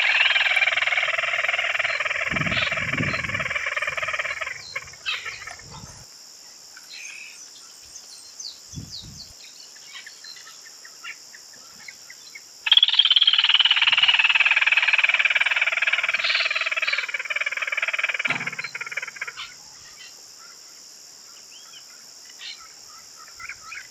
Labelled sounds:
Grey-breasted Crake (Laterallus exilis)
- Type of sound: song